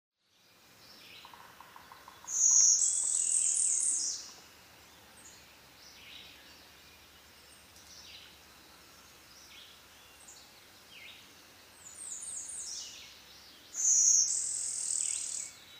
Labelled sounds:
Blue-winged Warbler (Vermivora cyanoptera)
- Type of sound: song
- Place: Wyalusing State Park, Wisconsin, United States
- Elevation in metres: 340
- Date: 2011-05-21 09:06